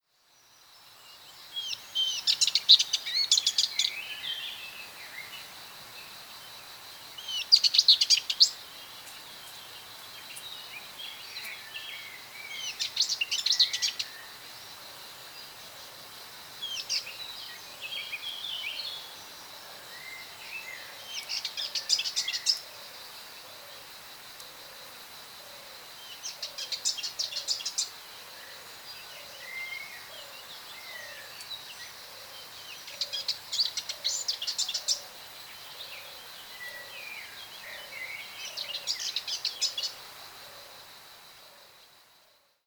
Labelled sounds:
Eastern Subalpine Warbler (Curruca cantillans)
- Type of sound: song
- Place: Sant'Egidio alla Vibrata, TE, Italy
- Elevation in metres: 240
- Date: 2017-07-05 19:30
- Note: Singing among shrubs, about 30 meters from the nest